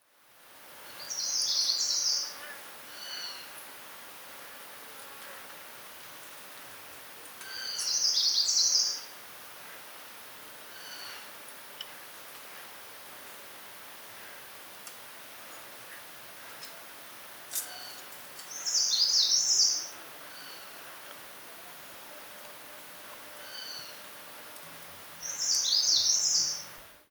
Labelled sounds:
Davison's Leaf Warbler (Phylloscopus intensior)
- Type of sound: song
- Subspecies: muleyitensis
- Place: Forest between Na Pe and Na Sao, Khamkeuth, Bolikhamsai, Laos
- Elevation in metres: 1200
- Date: 2024-01-27 10:45